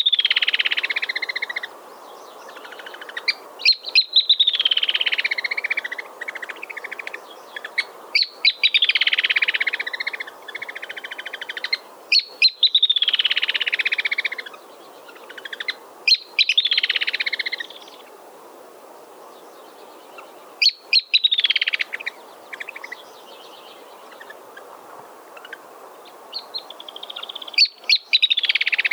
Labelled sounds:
Creamy-crested Spinetail (Cranioleuca albicapilla)
- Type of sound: song